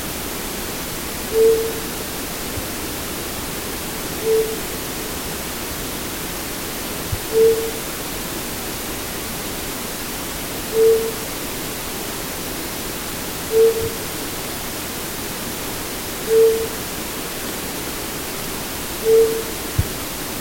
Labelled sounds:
Flammulated Owl (Psiloscops flammeolus)
- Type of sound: call